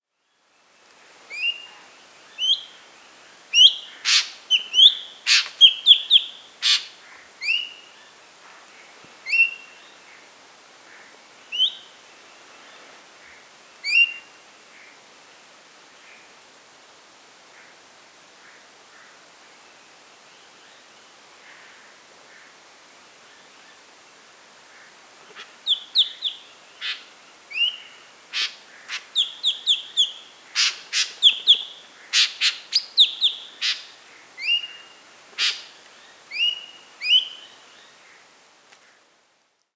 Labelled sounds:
Ashy Drongo (Dicrurus leucophaeus)
- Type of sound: call, song
- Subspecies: hopwoodi
- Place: Mount Victoria, Myanmar
- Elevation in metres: 2450
- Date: 2019-11-21 17:35
- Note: Most likely D l hopwoodi based first on the colouration and secondly on distribution